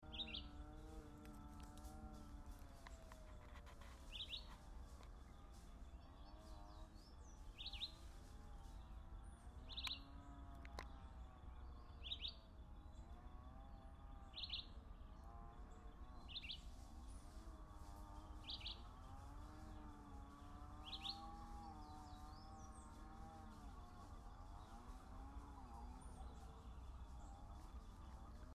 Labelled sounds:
Chivi Vireo (Vireo chivi)
- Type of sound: song
- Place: Bom Jesus dos PerdõEs, São Paulo, Brazil
- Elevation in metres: 900
- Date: 2014-09-15 07:30